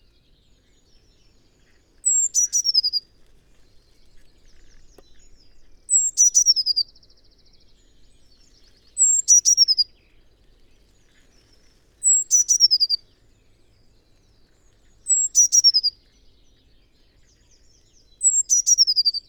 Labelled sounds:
Eurasian Blue Tit (Cyanistes caeruleus)
- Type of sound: call